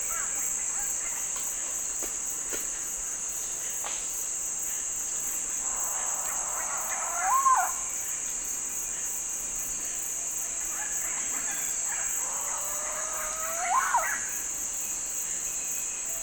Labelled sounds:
White-crested Hornbill (Horizocerus albocristatus)
- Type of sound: call